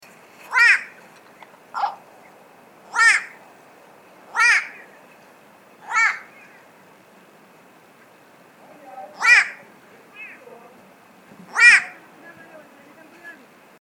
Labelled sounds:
White-bellied Go-away-bird (Crinifer leucogaster)
- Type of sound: call
- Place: Melka Ghuba, Oromia, Ethiopia
- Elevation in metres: 750
- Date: 2015-12-20